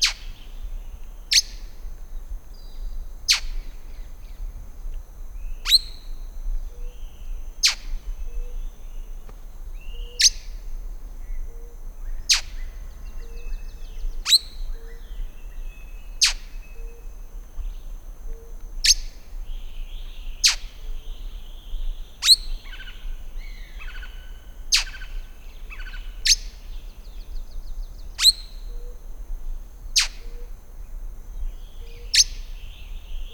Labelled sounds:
Black-headed Saltator (Saltator atriceps)
- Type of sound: call